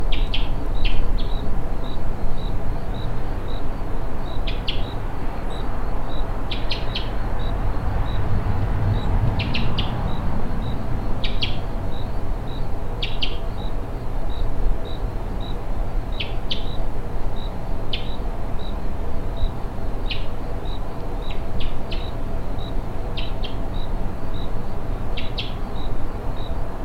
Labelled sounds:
Hermit Thrush (Catharus guttatus)
- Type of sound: call
- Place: East Loma Alta Drive, Altadena, Los Angeles County, California, United States
- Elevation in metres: 460
- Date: 2018-11-02 06:53
- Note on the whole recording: Twilight calls recorded in a residential neighborhood. Soft, high-pitched calls from a rufous-crowned sparrow are also audible, as are the sounds of a cricket and a fan in a nearby house. Equipment: Sony PCM-M10 recorder and a Sennheiser ME67 microphone. Edits: trimmed and normalized to -3 dB